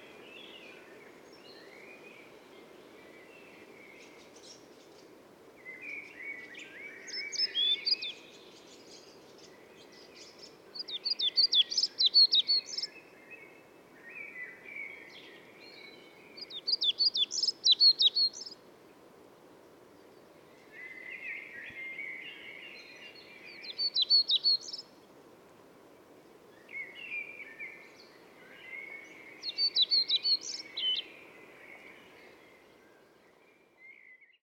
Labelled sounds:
European Pied Flycatcher (Ficedula hypoleuca)
- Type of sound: song